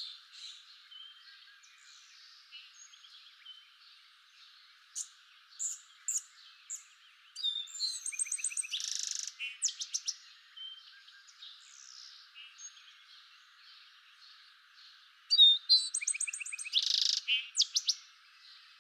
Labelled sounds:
Song Sparrow (Melospiza melodia)
- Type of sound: song